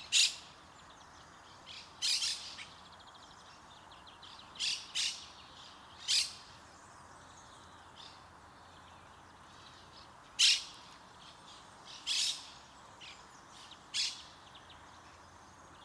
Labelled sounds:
Monk Parakeet (Myiopsitta monachus)
- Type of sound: call